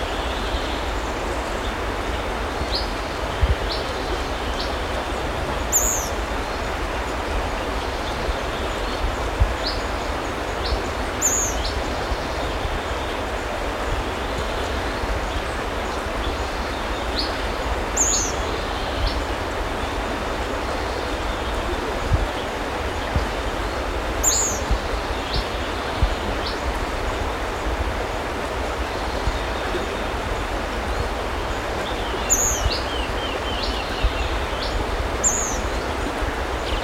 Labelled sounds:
Variegated Flycatcher (Empidonomus varius)
- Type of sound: call